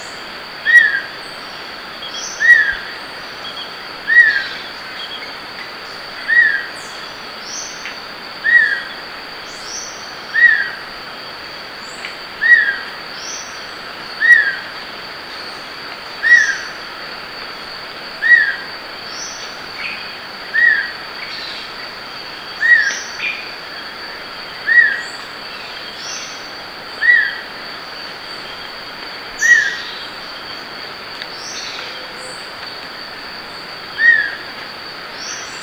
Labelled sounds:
Large-headed Flatbill (Ramphotrigon megacephalum)
- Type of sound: call